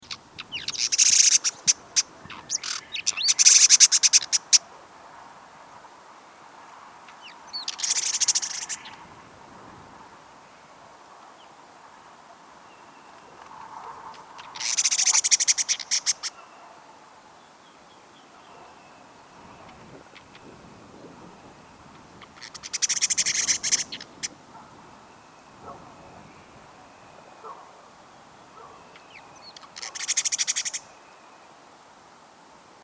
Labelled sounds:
Karoo Scrub Robin (Cercotrichas coryphoeus)
- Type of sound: call
- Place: Springbok (watertank trail), Northern Cape, South Africa
- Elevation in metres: 1000
- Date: 2017-09-13